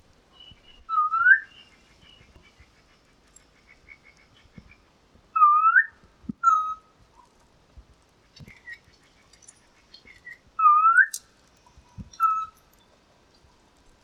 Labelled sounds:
Blue-naped Pitta (Hydrornis nipalensis)
- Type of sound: song
- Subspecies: nipalensis
- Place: Khonoma, Nagaland, India
- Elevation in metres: 2600
- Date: 2019-02-15 11:09